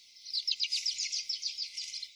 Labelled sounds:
House Sparrow (Passer domesticus)
- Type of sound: call
- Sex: male
- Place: La Puebla del Río, Sevilla, Andalucía, Spain
- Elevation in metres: 10
- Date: 2015-07-20 12:00
- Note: A juvenile House Sparrow in a low tree. I stopped for a second to see it and when the adult appered set the call alarm, and then this "Follow me" call to his fledging, and both flew away to a safer place